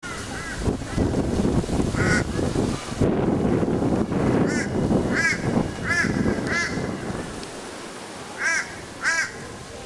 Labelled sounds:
Torresian Crow (Corvus orru)
- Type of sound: call
- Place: Whitsunday Islands National Park (near Hamilton Island), Queensland, Australia
- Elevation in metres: 10
- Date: 2004-04-20 10:00
- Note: No intervals, original recording